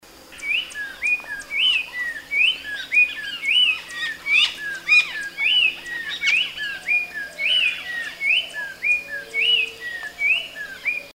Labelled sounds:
Spot-breasted Oriole (Icterus pectoralis)
- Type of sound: song
- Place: La Ensenada, Costa Rica
- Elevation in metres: 10
- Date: 2014-01-16 09:30